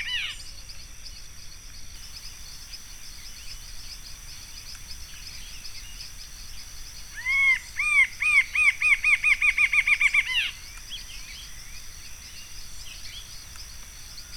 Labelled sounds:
Rufous-winged Antshrike (Thamnophilus torquatus)